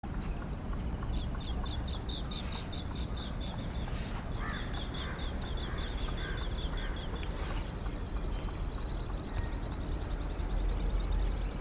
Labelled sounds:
Asian Green Bee-eater (Merops orientalis)
- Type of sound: flight call
- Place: Bardez (near Calangute), North Goa, Goa, India
- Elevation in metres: 10
- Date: 2014-11-13 08:00